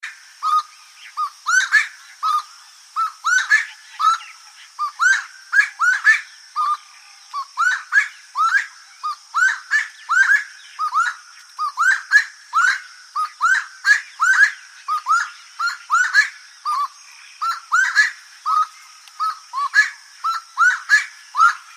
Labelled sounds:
Slaty-breasted Wood Rail (Aramides saracura)
- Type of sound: song
- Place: Reserva Ecológica de Guapi Açu (REGUA), RJ, Brazil
- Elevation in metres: 30
- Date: 2015-08-23 16:30